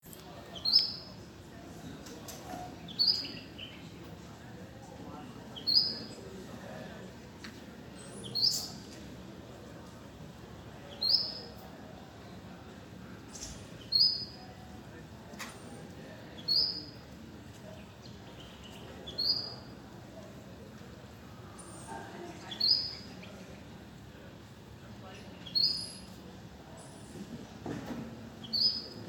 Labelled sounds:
Mistletoebird (Dicaeum hirundinaceum)
- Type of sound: song
- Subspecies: hirundinaceum
- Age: adult
- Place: Charles Darwin University, Darwin Municipality, Northern Territory, Australia
- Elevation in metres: 10
- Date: 2021-08-30 12:24